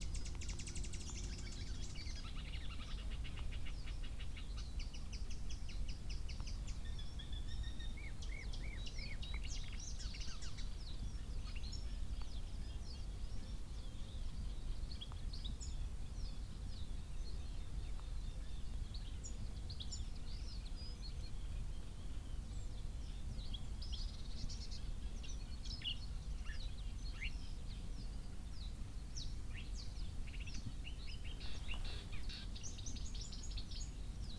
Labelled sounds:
Marsh Warbler (Acrocephalus palustris)
- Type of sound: song
- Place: Genêts, Manche, Normandy, France
- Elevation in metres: 10
- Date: 2020-05-13 09:00
- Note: Saulaie en limite de roselière